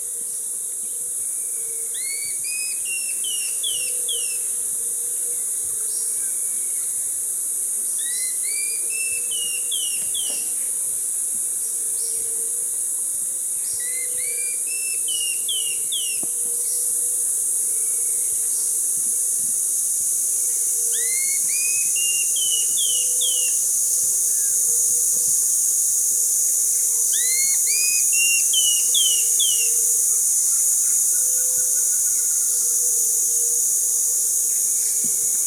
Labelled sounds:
Olivaceous Woodcreeper (Sittasomus griseicapillus)
- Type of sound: song
- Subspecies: amazonus
- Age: adult
- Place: Quebrada Upaquihua, San Martin dept., Peru
- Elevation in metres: 260
- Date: 2022-11-08 08:00